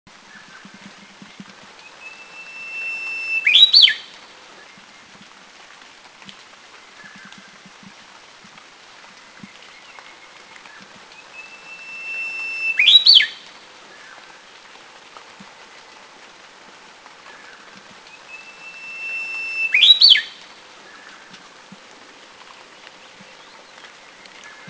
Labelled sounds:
Brown-flanked Bush Warbler (Horornis fortipes)
- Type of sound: song
- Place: Anmashan km12, Taiwan
- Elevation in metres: 550
- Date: 2009-04-10 08:30